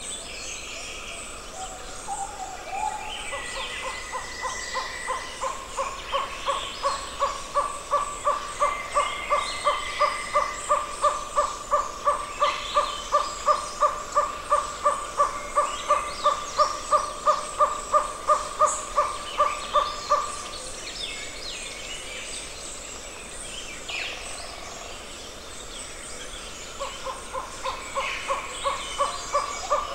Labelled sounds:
Slaty-tailed Trogon (Trogon massena)